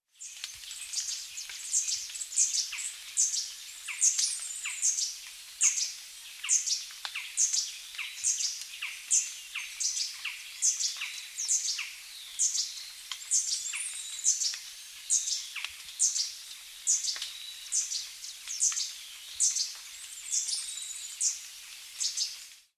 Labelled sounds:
Lesser Violetear (Colibri cyanotus)
- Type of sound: song
- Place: Villa Rica-Oxapampa road, Pasco, Peru
- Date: 2008-08-03 06:30
- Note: ID certainty 70%. (Archiv. tape 536 side A track 81 seq. B)